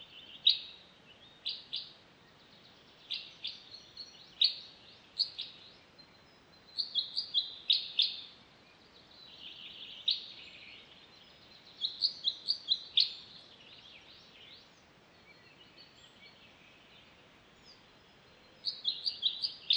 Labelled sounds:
Red Crossbill (Loxia curvirostra)